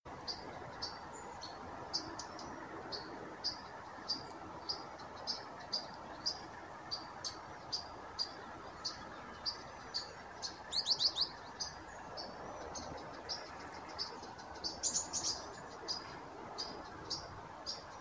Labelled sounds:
European Pied Flycatcher (Ficedula hypoleuca)
- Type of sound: alarm call
- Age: adult
- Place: Kupina, Općina Oprisavci, Brodsko-posavska županija, Croatia
- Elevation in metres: 80
- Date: 2021-09-13 09:00
- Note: on migration